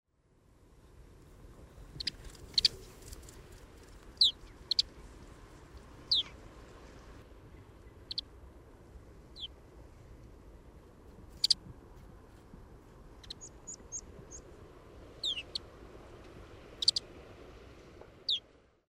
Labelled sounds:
Lapland Longspur (Calcarius lapponicus)
- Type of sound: flight call
- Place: Strandbadens kusthed Nature Reserve in Strandbaden, Skåne, Sweden
- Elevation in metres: 0
- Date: 2019-09-24 13:00
- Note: Calls from a bird taking off and circling the area. Meadow Pipit calls at 00:13